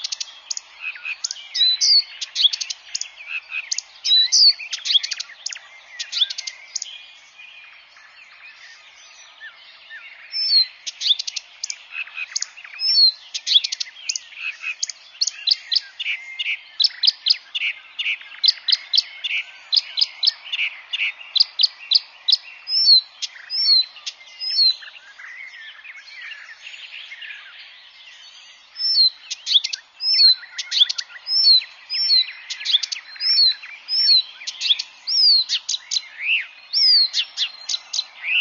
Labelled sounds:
Blyth's Reed Warbler (Acrocephalus dumetorum)